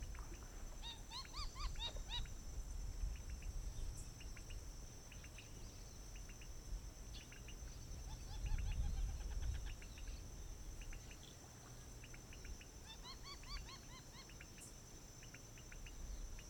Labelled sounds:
Wattled Jacana (Jacana jacana)
- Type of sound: call
- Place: Piedras Blancas, La Paz Department, Entre Ríos, Entre Rios, Argentina
- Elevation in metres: 20
- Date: 2022-02-23 18:00